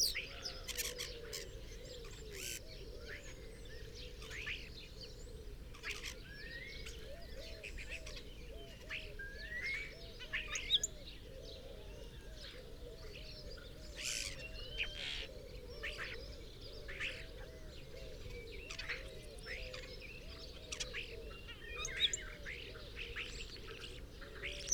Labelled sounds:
Common Starling (Sturnus vulgaris)